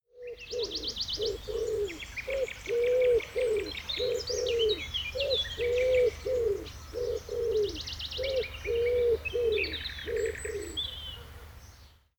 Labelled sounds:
Common Wood Pigeon (Columba palumbus)
- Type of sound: song
- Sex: male
- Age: adult
- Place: Baix Llobregat (near Sant Boi de Llobregat), Barcelona, Catalunya, Spain
- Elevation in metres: 80
- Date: 2020-05-17 08:30
- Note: Bosque mediterráneo junto a zona de casas. Grabadora Olympus Ls P4 sin micrófono ni parábola